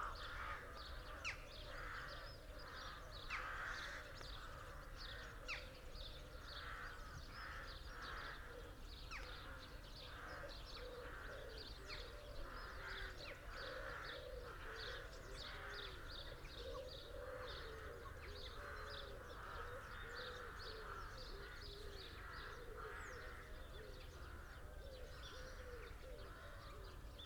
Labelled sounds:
Rook (Corvus frugilegus)